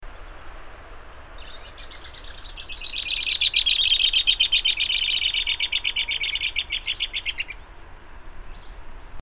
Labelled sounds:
Creamy-crested Spinetail (Cranioleuca albicapilla)
- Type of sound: duet, song
- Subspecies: albigula
- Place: Bosque Ampay, Apurimac, Peru
- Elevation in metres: 3100
- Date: 2011-03-26 12:00